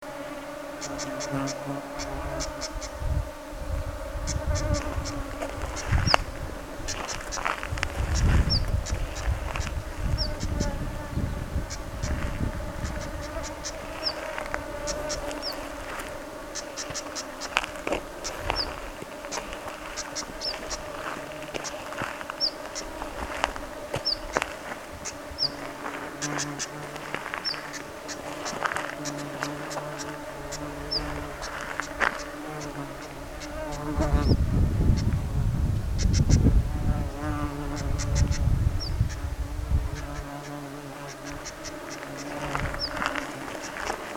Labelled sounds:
Stejneger's Stonechat (Saxicola stejnegeri)
- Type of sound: alarm call
- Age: adult
- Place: Khonuu, Momskiy Natsional'nyy Ulus, Respublika Sakha (Yakutiya), Russian Federation
- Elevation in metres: 190
- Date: 2018-07-11 09:30